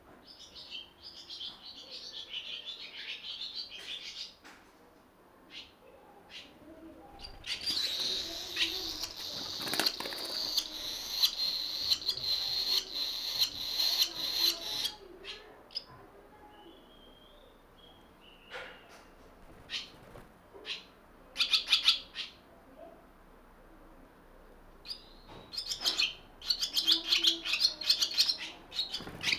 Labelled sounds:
Barn Swallow (Hirundo rustica)
- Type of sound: song
- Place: Comarca Metropolitana de Sevilla (near Coria del Río), Sevilla, Andalucía, Spain
- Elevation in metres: 30
- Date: 2022-02-17 18:00